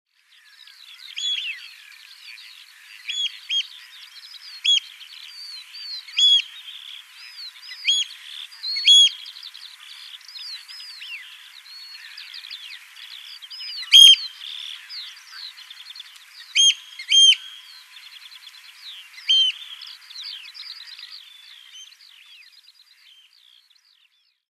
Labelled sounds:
Eurasian Oystercatcher (Haematopus ostralegus)
- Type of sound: flight call
- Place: Biervliet, Terneuzen, Zeeland, Netherlands
- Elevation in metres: 0
- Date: 2011-03-25 11:00
- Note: Locatie: Paulina Polder